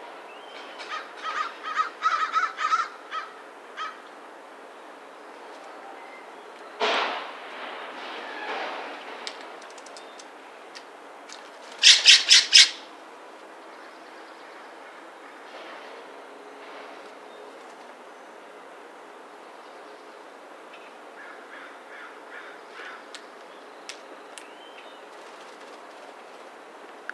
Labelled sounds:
California Scrub Jay (Aphelocoma californica)
- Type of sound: call
- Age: adult
- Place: 2310 North Wygant Street, North Portland, Multnomah County, Oregon, United States
- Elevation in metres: 60
- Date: 2020-03-19 09:58